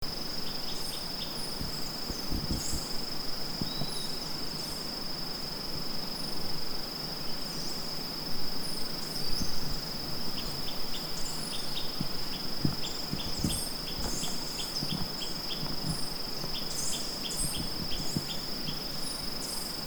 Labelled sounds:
Tropical Pewee (Contopus cinereus)
- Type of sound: song
- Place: Santa Cruz Cabrália, Bahia, Brazil
- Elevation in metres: 130
- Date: 2014-05-30 06:30
- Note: FCF01013 - Fonoteca Casa da Floresta